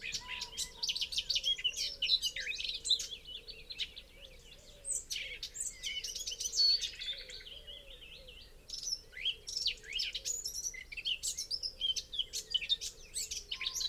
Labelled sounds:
Eurasian Blackcap (Sylvia atricapilla)
- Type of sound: song